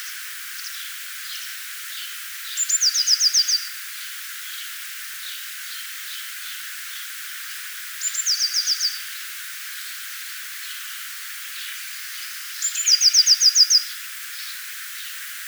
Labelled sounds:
Eurasian Blue Tit (Cyanistes caeruleus)
- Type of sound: song
- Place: León (near Villaverde de Arriba), Castilla y León, Spain
- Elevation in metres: 900
- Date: 2023-01-28 11:00